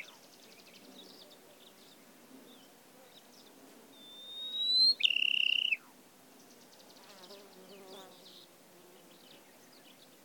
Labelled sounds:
African Rock Pipit (Anthus crenatus)
- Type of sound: song